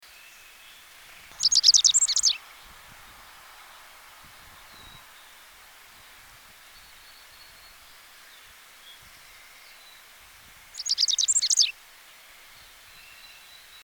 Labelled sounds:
Rufous-crowned Sparrow (Aimophila ruficeps)
- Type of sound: song
- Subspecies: ruficeps
- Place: Watermelon Canyon, San Bernardino County, California, United States
- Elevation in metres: 550
- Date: 2015-05-09 07:37